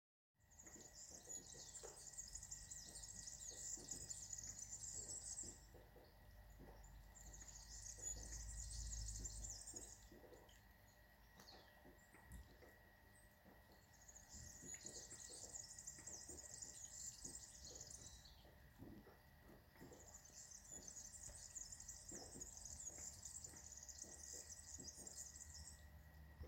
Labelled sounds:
European Serin (Serinus serinus)
- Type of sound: song
- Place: San Giovanni in Fiore, Provincia di Cosenza, Calabria, Italy
- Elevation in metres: 1100
- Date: 2021-03-20 13:20